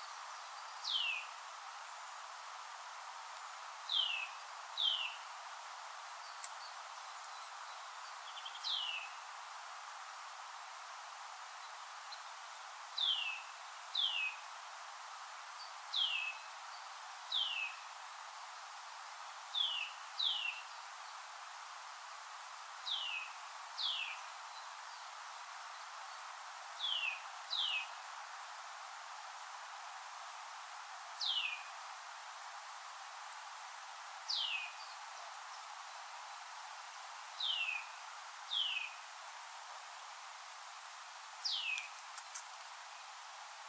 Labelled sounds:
Eurasian Nuthatch (Sitta europaea)
- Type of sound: song